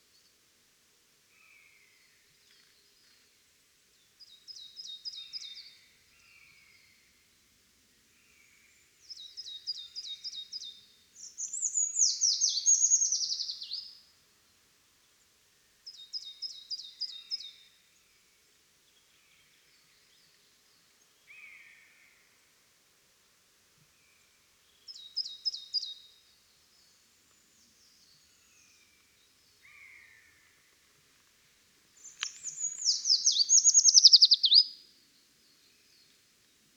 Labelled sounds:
Eurasian Treecreeper (Certhia familiaris)
- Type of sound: song